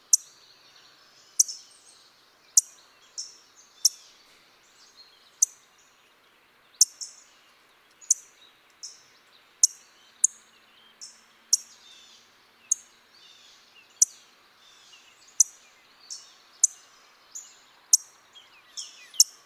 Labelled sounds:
Prothonotary Warbler (Protonotaria citrea)